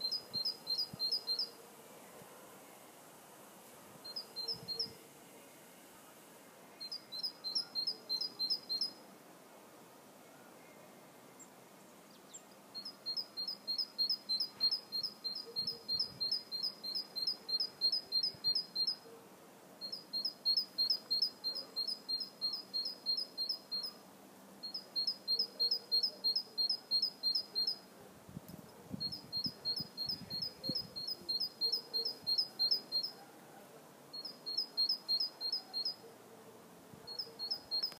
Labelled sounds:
Great Tit (Parus major)
- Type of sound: song